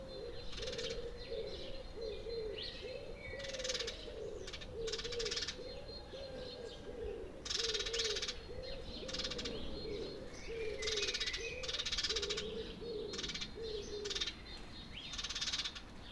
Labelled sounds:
House Sparrow (Passer domesticus)
- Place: Kreisfreie Stadt Speyer (near Speyer), Karlsruhe, Rheinland-Pfalz, Germany
- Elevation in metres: 100
- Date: 2022-05-07 8:10